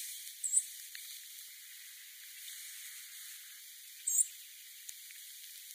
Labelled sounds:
Slate-colored Fox Sparrow (Passerella schistacea)
- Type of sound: call
- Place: Blythe, Riverside County, California, United States
- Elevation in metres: 90
- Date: 2020-04-01 09:00
- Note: Fox Sparrow calls twice